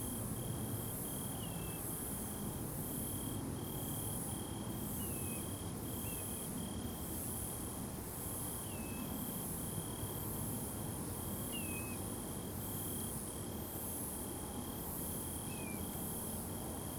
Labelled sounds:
Grey Plover (Pluvialis squatarola)
- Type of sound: call, flight call, nocturnal flight call
- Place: Arrondissement de la Rochelle (near Saint-Xandre), Charente-Maritime, Nouvelle-Aquitaine, France
- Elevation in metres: 20
- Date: 2023-08-18 22:17